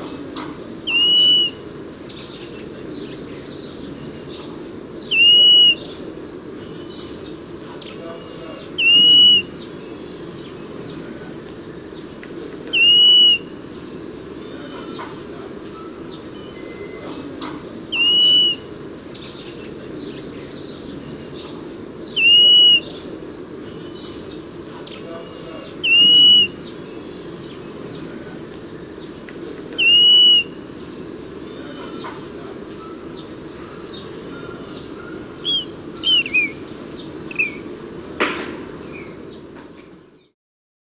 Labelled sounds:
Blue-naped Mousebird (Urocolius macrourus)
- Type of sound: call